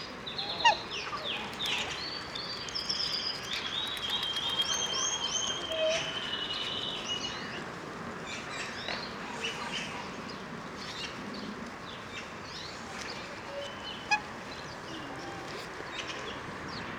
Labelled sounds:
Black Swan (Cygnus atratus)